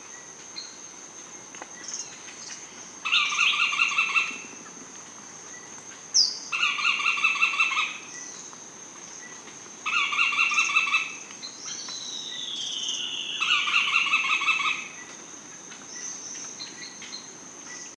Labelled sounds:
White-eyed Foliage-gleaner (Automolus leucophthalmus)
- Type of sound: song